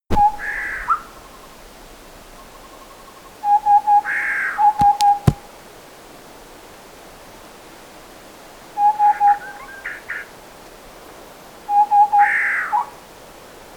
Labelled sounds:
East Coast Boubou (Laniarius sublacteus)
- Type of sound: song
- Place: Kiwengwa-Pongwe forest_Kaskazini B, Unguja North Region, Zanzibar, Tanzania
- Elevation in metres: 29
- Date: 2021-01-26 15:10